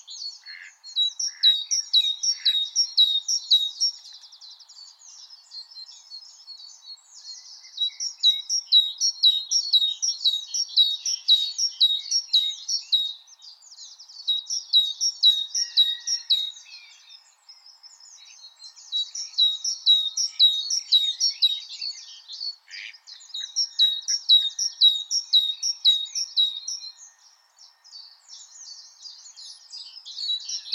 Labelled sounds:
Great Tit (Parus major)
- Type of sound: song